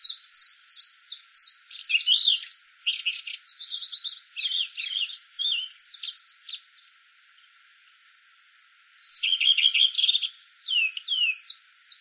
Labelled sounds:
Common Redstart (Phoenicurus phoenicurus)